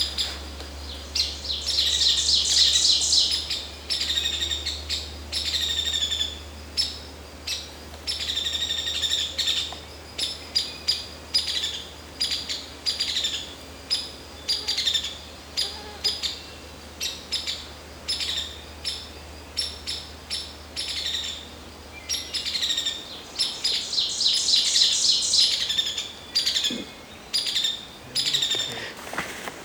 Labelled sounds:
Hairy Woodpecker (Leuconotopicus villosus)
- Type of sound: call